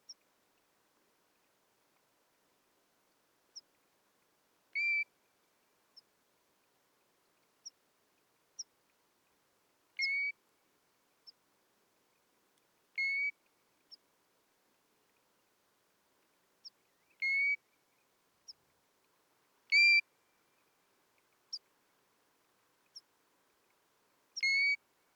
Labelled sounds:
European Golden Plover (Pluvialis apricaria)
- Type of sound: alarm call